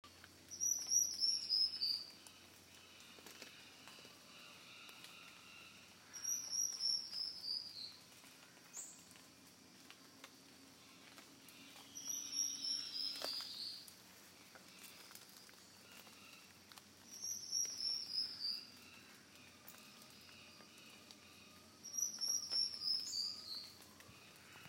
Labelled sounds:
Squamate Antbird (Myrmoderus squamosus)
- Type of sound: flight call, song
- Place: Juquitiba, Juquitiba, São Paulo, Brazil
- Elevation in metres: 750
- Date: 2018-04-29 09:00